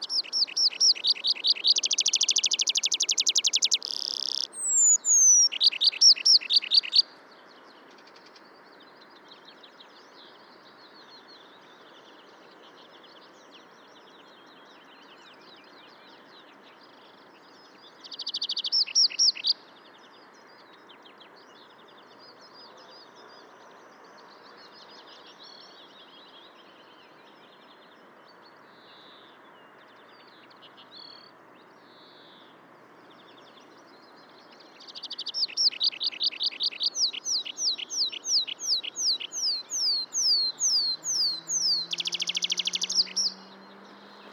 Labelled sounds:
Tree Pipit (Anthus trivialis)
- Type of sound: song